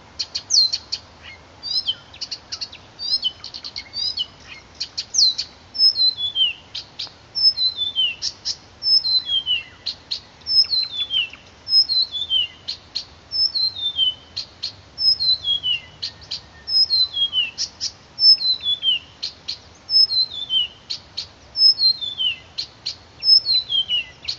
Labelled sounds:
Blyth's Reed Warbler (Acrocephalus dumetorum)
- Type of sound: song